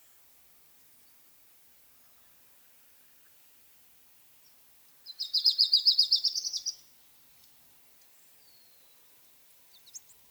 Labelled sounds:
Orange-crowned Warbler (Leiothlypis celata)
- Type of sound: song
- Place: Del Mar, San Diego County, California, United States
- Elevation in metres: 60
- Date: 2020-08-15 09:06